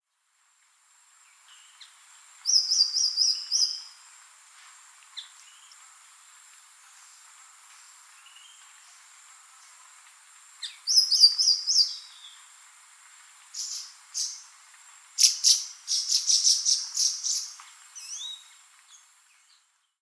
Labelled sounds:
Streaked Bulbul (Ixos malaccensis)
- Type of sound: call, flight call
- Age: adult
- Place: Rainforest Discovery Centre, Sabah, Malaysia
- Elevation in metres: 50
- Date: 2023-07-04 09:30